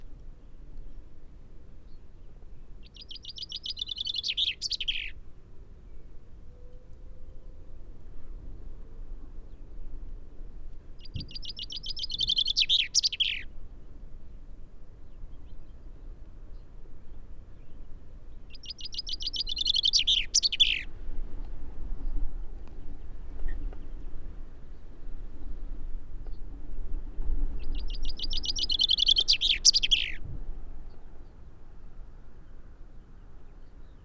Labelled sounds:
Common Chaffinch (Fringilla coelebs)
- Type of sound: song
- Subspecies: coelebs
- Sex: male
- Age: adult
- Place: Ryedale District (near Helperthorpe), North Yorkshire, England, United Kingdom
- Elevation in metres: 80
- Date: 2021-03-12 08:12